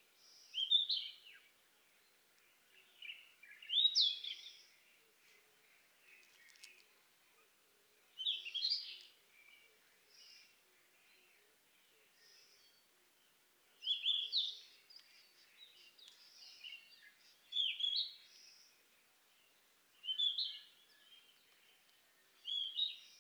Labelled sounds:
Yellow-rumped Flycatcher (Ficedula zanthopygia)
- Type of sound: song